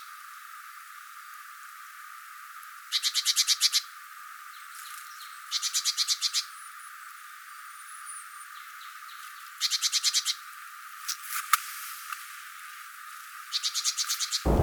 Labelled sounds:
Great Tit (Parus major)
- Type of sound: alarm call